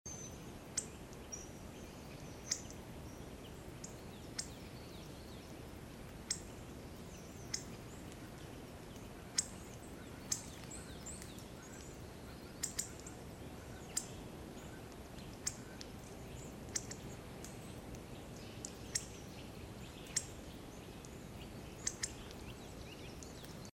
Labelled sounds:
Hawfinch (Coccothraustes coccothraustes)
- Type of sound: call
- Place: Denekamp, Dinkelland, Overijssel, Netherlands
- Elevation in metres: 30
- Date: 2012-01-18 09:00